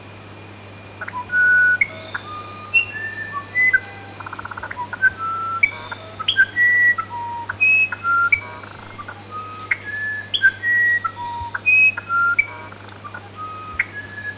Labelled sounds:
Musician Wren (Cyphorhinus arada)
- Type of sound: song
- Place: Cocha Cashu Biological Station, Manu National Park, Peru
- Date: 2001-09-30
- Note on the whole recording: Response to playback. Bird approached on playback. series of eight songs , EXCELLENT RECORDING. Habitat: Evergreen lowland forest, Flood plain forest. Ref: CC9B200